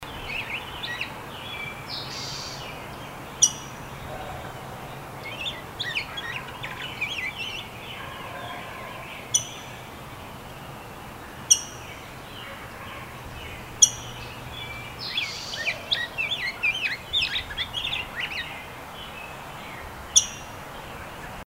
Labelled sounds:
Rose-breasted Grosbeak (Pheucticus ludovicianus)
- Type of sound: call, song
- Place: Knoxville, Tennessee, United States
- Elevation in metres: 100
- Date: 2012-04-25